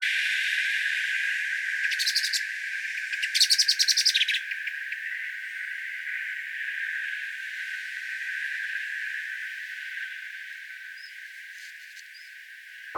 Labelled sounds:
Common Blackbird (Turdus merula)
- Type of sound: alarm call
- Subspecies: aterrimus
- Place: Elbrusskiy rayon, Kabardino-Balkarskaya Republits, Russian Federation
- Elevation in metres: 2300
- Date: 2016-10-11 13:30